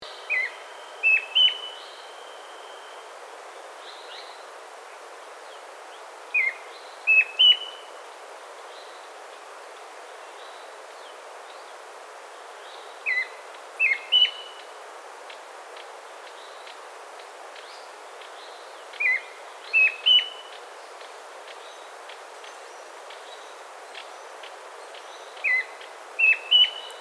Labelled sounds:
Brown-banded Antpitta (Grallaria milleri)
- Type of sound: song
- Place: R. N. Rio Blanco, Caldas, Colombia
- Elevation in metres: 2800
- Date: 2008-07-19 14:00